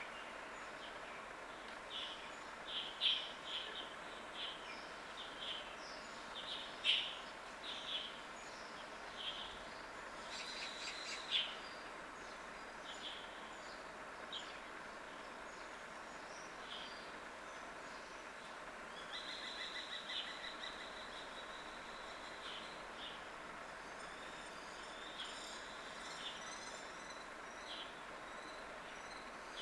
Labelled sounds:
Common Kestrel (Falco tinnunculus)
- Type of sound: call